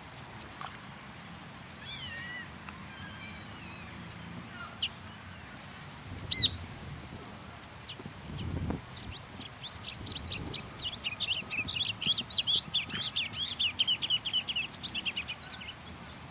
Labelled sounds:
Rusty-collared Seedeater (Sporophila collaris)
- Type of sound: song